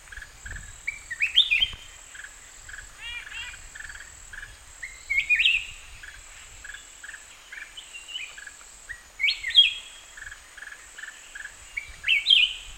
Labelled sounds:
Black-crested Bulbul (Rubigula flaviventris)